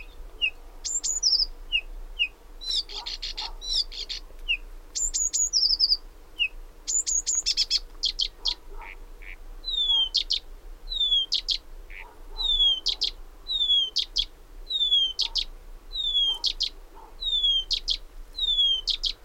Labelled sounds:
Blyth's Reed Warbler (Acrocephalus dumetorum)
- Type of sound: song